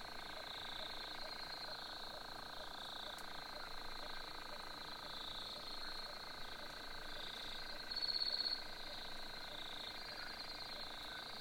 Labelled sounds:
Rufous-cheeked Nightjar (Caprimulgus rufigena)
- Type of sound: call